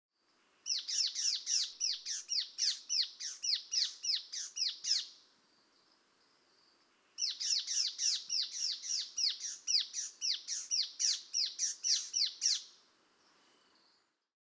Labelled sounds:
Red-capped Forest Warbler (Artisornis metopias)
- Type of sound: song
- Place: Magamba forest reserve, Tanga, Tanzania
- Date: 2019-11-03 08:30